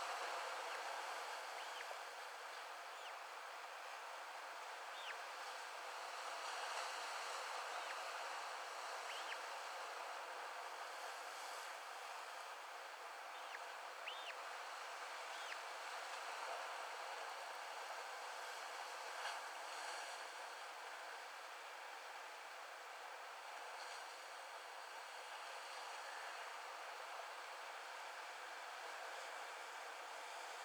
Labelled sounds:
Elliot's Storm Petrel (Oceanites gracilis)